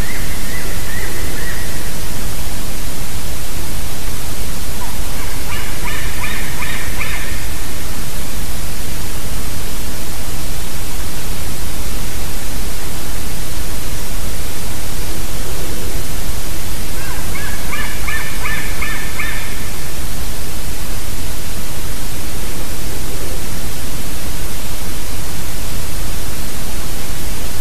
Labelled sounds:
White-tailed Eagle (Haliaeetus albicilla)